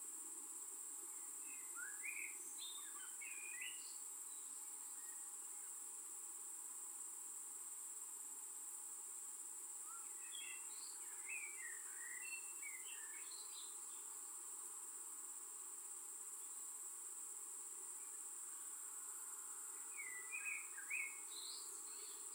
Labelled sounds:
Common Blackbird (Turdus merula)
- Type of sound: song